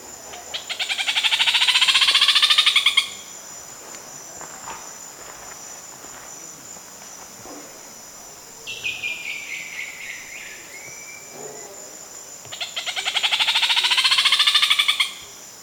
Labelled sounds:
Bolivian Recurvebill (Syndactyla striata)
- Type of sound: song
- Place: Sadiri Lodge, La Paz, Bolivia
- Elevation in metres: 900
- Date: 2022-07-11 18:00